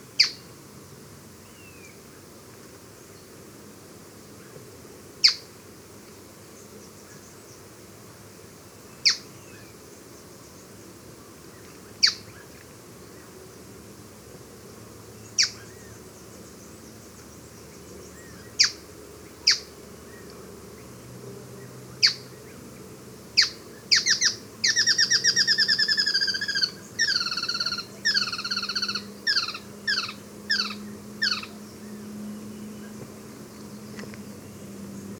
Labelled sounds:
Ash-colored Tapaculo (Myornis senilis)
- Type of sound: song